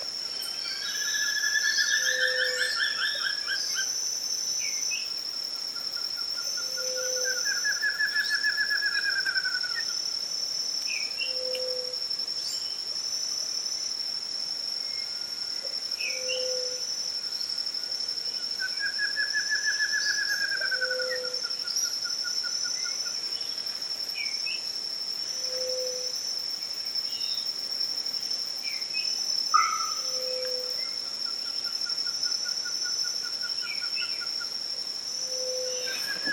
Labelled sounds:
Grey-fronted Dove (Leptotila rufaxilla)
- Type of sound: song
- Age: adult
- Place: Porto Franco, Maranhão Ecopousada Brasil, Brazil
- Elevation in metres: 280
- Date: 2022-12-02 6:35
- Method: in the hand